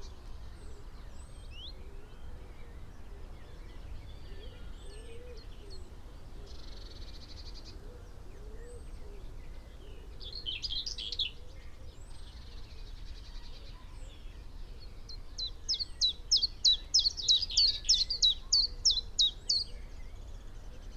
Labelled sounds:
Common Chiffchaff (Phylloscopus collybita)